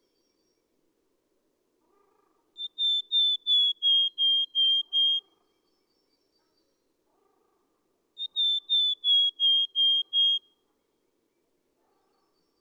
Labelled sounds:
Willow Tit (Poecile montanus)
- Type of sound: song